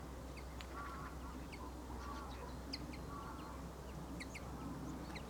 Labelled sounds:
Common Linnet (Linaria cannabina)
- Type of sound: flight call
- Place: Wijk bij Duurstede, Wijk bij Duurstede, Utrecht, Netherlands
- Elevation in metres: 4
- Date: 2020-10-11 8:34
- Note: Flight call, given during autumn (daytime) migration. Olympus LS12 with 2 Primo EM172 mics